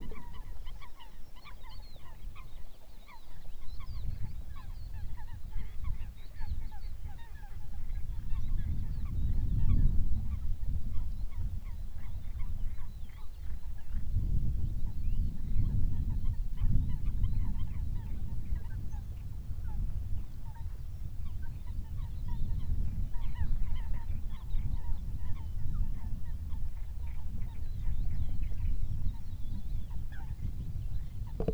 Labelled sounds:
Eurasian Coot (Fulica atra)
- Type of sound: call
- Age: adult
- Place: Barragem dos Fartos, Portugal
- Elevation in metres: 160
- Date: 2023-03-18 10:12